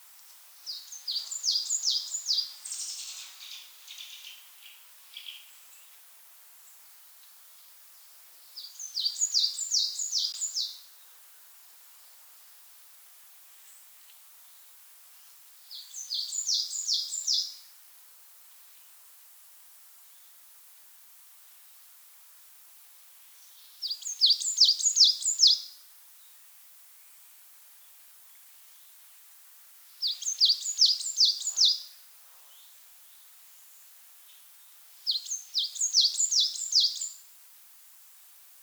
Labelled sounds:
Coal Tit (Periparus ater)